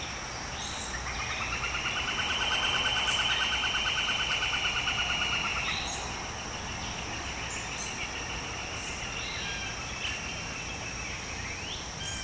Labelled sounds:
Pileated Woodpecker (Dryocopus pileatus)
- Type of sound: call
- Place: Hendrix Habitat - Fairview, Williamson County, Tennessee, United States
- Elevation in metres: 260
- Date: 2020-06-23 08:00
- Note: Recorded unattended with AudioMoth